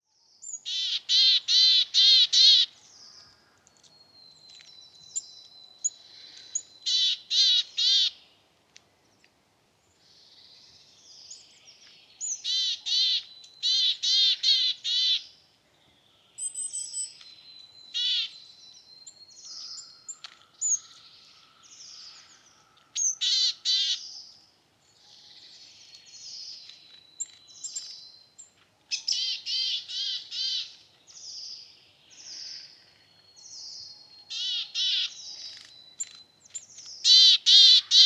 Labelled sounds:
Willow Tit (Poecile montanus)
- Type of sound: call, song
- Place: Bådahällan, Umeå Municipality, Västerbotten County, Sweden
- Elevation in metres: 0
- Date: 2023-04-09 08:00